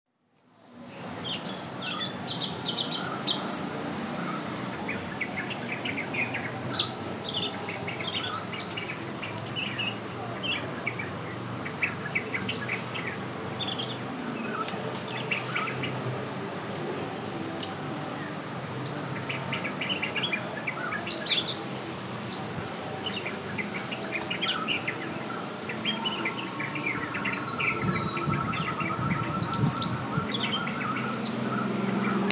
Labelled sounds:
Indian Robin (Copsychus fulicatus)
- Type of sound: song
- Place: Ratnapura, Ratnapura, Sabaragamuwa Province, Sri Lanka
- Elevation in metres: 50
- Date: 2021-05-16 17:00